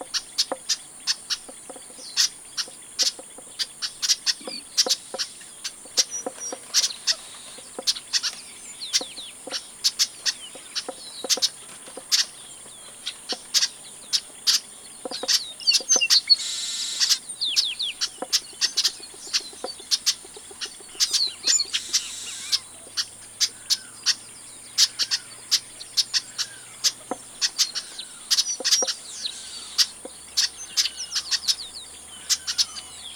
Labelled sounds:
Chestnut-capped Blackbird (Chrysomus ruficapillus)
- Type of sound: canto